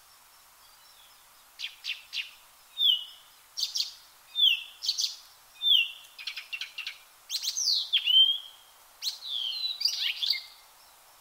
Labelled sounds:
Blyth's Reed Warbler (Acrocephalus dumetorum)